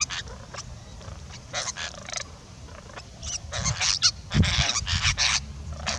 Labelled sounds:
Apostlebird (Struthidea cinerea)
- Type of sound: call, flight call
- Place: Lake Cargelligo, Lachlan Shire Council, New South Wales, Australia
- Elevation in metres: 160
- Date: 2020-07-11 15:13